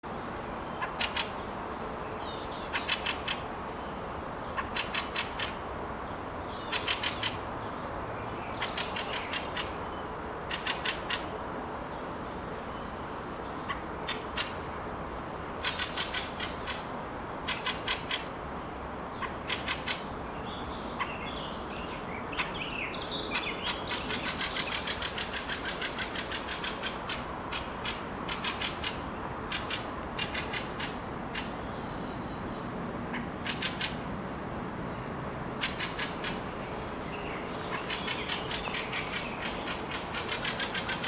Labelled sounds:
Fieldfare (Turdus pilaris)
- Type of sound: alarm call
- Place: Cheboksary, gorod Cheboksary, Республика Чувашская - Чувашия, Russian Federation
- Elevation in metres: 190
- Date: 2014-06-26 14:00